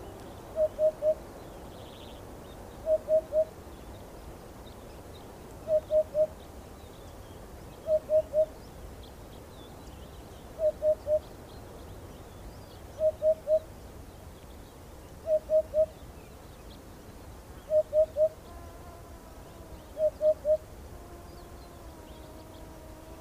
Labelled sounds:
Eurasian Hoopoe (Upupa epops)
- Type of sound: song